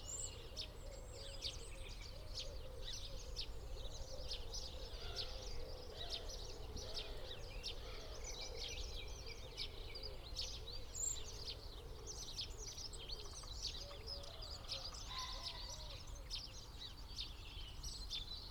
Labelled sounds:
Dunnock (Prunella modularis)
- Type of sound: song